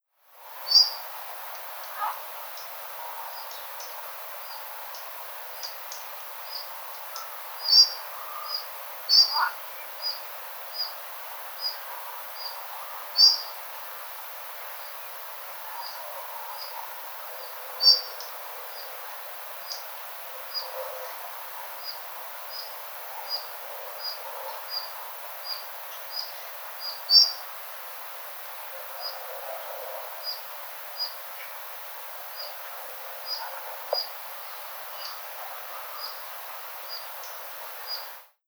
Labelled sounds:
Semicollared Flycatcher (Ficedula semitorquata)
- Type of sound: alarm call, call
- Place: Atakent Sitesi, Ankara, Turkey
- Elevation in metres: 1200
- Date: 2022-08-07 19:00